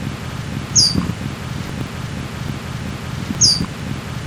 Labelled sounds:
Blue-tufted Starthroat (Heliomaster furcifer)
- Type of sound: call
- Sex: female
- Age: adult
- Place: Nerópolis, Goiás-Fundação Paulo de Tarso, Brazil
- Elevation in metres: 850
- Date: 2020-06-05 9:31